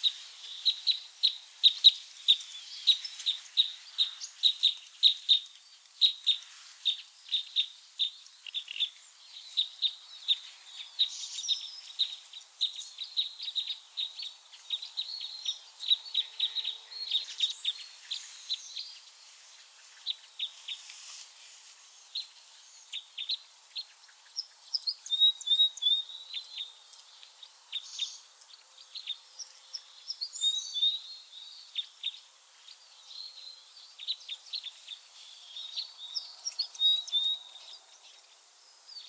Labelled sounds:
Red Crossbill (Loxia curvirostra)